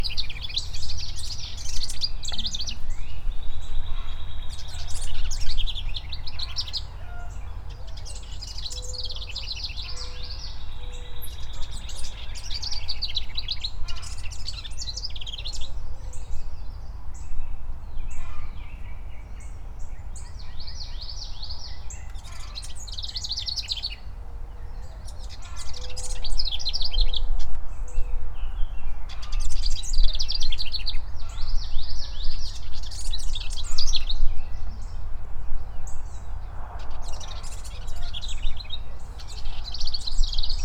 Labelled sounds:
House Wren (Troglodytes aedon)
- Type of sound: song
- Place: 1 (near Bossier City), Bossier Parish, Louisiana, United States
- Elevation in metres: 50
- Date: 2015-04-11 11:05
- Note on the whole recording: Fol xc254082. Better. Bird foraging in dense vine-covered tangle at edge of rd- 0.14 mi south of marker